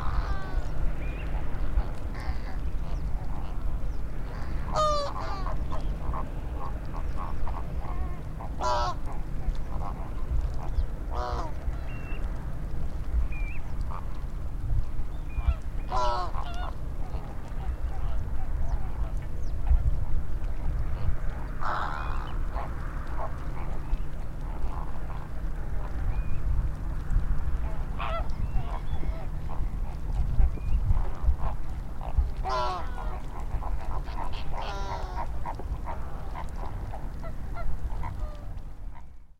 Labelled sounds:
Greater Flamingo (Phoenicopterus roseus)
- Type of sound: call